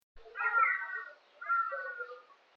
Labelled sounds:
Hadada Ibis (Bostrychia hagedash)
- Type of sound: call
- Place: Gisenyi, Rwanda
- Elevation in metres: 1468
- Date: 2010-11-09 06:23